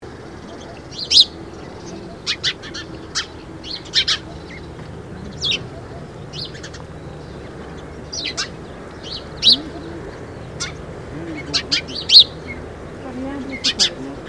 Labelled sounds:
House Sparrow (Passer domesticus)
- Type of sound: call
- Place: Al Batinah North Governorate, Oman
- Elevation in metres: 10
- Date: 2018-11-10 08:00